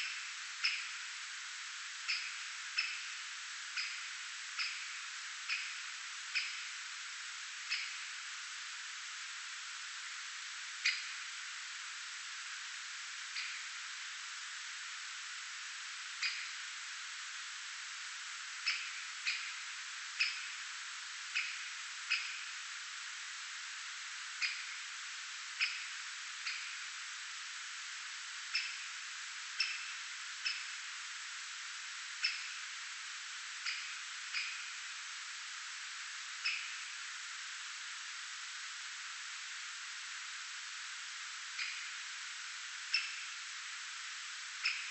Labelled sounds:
Great Spotted Woodpecker (Dendrocopos major)
- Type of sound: call